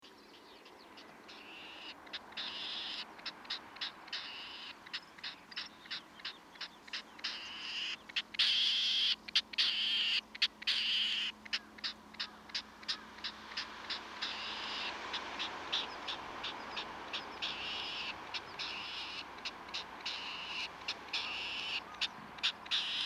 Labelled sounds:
Latham's Snipe (Gallinago hardwickii)